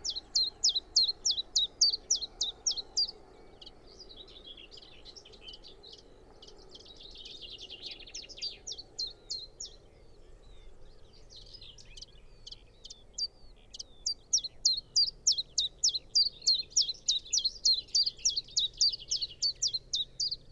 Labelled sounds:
Common Chiffchaff (Phylloscopus collybita)
- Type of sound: song